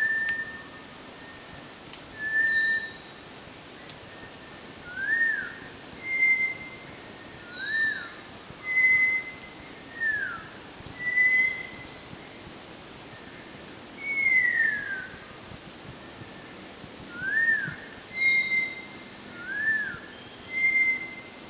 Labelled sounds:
Rufous-tailed Shama (Copsychus pyrropygus)
- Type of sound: song